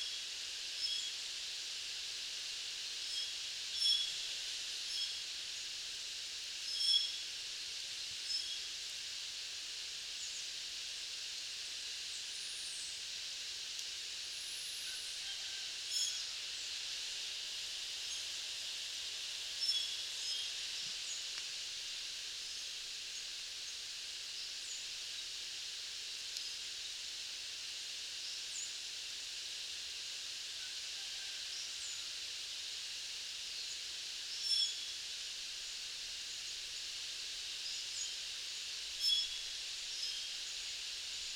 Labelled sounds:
Brown-backed Solitaire (Myadestes occidentalis)
- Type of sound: call